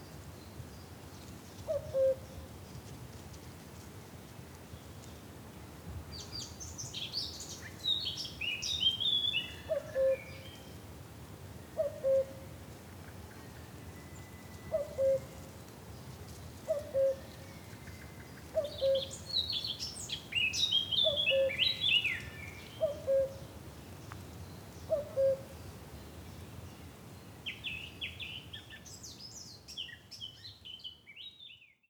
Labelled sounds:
Common Cuckoo (Cuculus canorus)